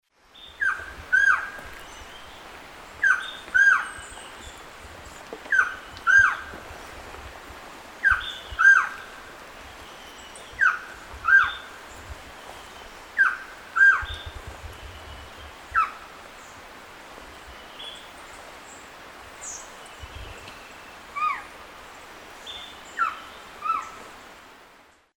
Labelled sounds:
Crested Quetzal (Pharomachrus antisianus)
- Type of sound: song
- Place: Napo: 'Cabañas San Isidro', 1-2 km SW Cosanga, Ecuador
- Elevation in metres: 2100